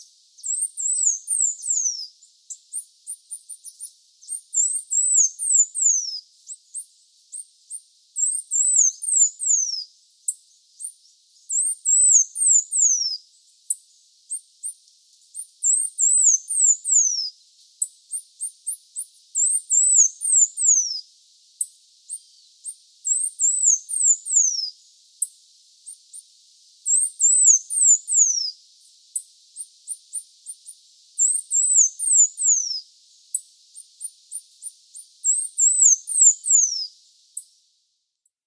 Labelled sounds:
Half-collared Sparrow (Arremon semitorquatus)
- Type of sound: call, song
- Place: Pico da Caledônia, Nova Friburgo, RJ, Brazil
- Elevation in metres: 1800
- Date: 2015-09-04 15:00